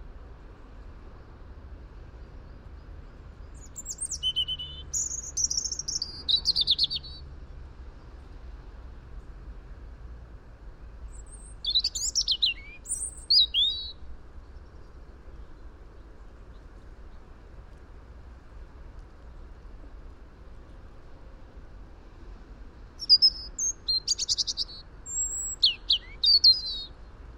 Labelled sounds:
European Robin (Erithacus rubecula)
- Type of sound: song